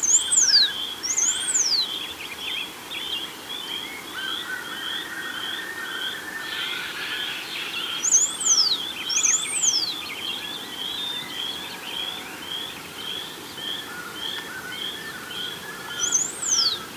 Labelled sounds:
Blue Finch (Porphyrospiza caerulescens)
- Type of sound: song